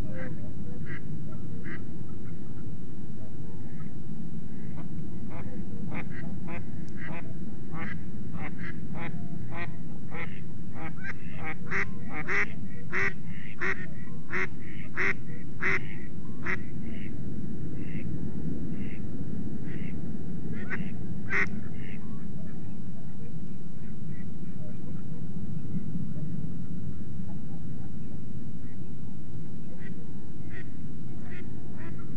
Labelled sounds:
Mallard (Anas platyrhynchos)
- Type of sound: call